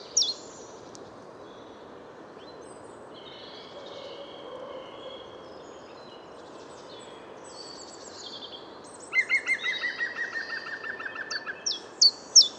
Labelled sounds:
Common Chiffchaff (Phylloscopus collybita)
- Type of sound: song